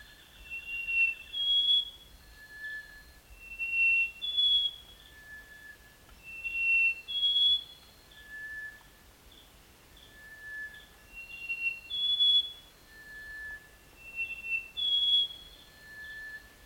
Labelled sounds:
Chestnut-breasted Wren (Cyphorhinus thoracicus)
- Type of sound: song